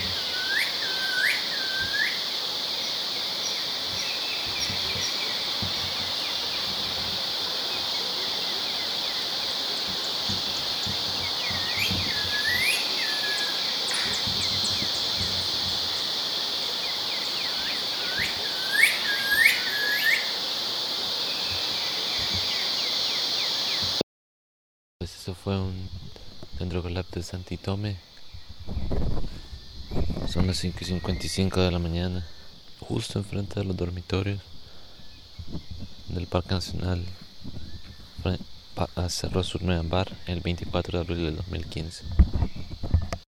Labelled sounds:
Northern Barred Woodcreeper (Dendrocolaptes sanctithomae)
- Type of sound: song